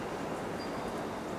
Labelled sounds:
Ortolan Bunting (Emberiza hortulana)
- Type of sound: flight call
- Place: tuin Guus, Laplacestraat Amsterdam, Netherlands
- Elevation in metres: 0
- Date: 2019-08-24 22:47